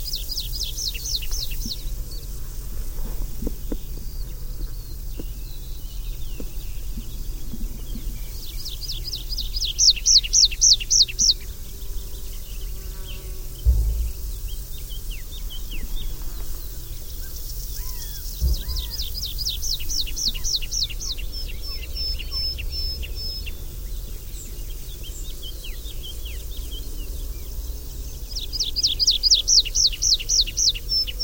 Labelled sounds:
Tree Pipit (Anthus trivialis)
- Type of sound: song